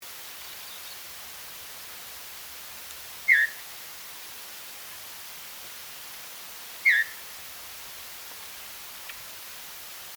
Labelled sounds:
Mountain Bluebird (Sialia currucoides)
- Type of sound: call
- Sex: male
- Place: Ely, White Pine County, Nevada, United States
- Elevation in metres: 2300
- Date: 2018-06-11 18:30
- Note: in Pinyon-juniper woodland, about 40ft away